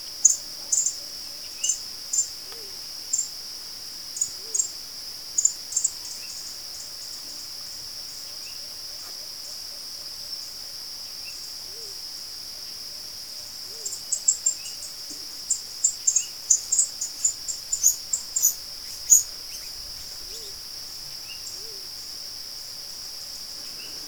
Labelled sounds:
Black-chinned Fruit Dove (Ptilinopus leclancheri)
- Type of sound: call
- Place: Nug As Alcoy Cebu, Philippines
- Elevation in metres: 150
- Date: 2018-06-01 09:30
- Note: The time lapse between notes in the third double call sequence is distorted and quicker than it should be as an interruption between those two calls had to be deleted. The time sequence between the first two sets of double calls is the natural call time sequence of this calling bird